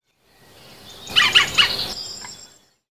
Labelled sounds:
European Green Woodpecker (Picus viridis)
- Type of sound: call
- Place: San Marco dei Cavoti, Province of Benevento, Campania, Italy
- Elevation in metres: 700
- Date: 2022-06-05 08:30